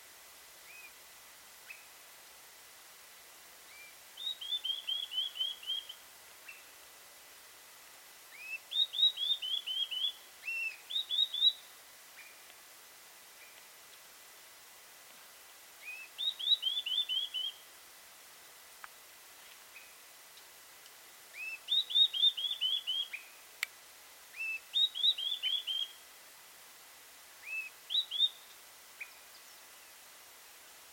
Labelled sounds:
Masked Gnatcatcher (Polioptila dumicola)
- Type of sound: song